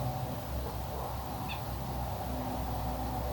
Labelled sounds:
Eurasian Coot (Fulica atra)
- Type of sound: nocturnal flight call
- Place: Szczucin, Małopolskie, Poland
- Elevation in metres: 170
- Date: 2021-08-14 02:10